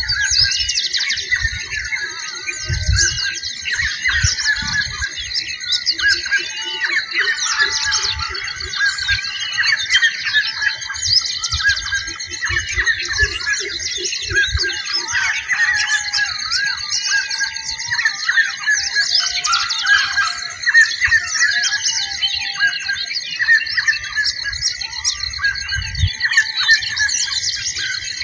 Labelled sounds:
Painted Spurfowl (Galloperdix lunulata)
- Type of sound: call